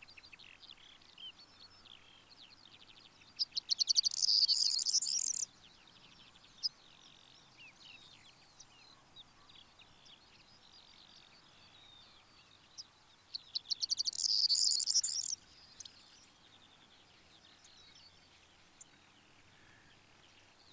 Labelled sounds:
Corn Bunting (Emberiza calandra)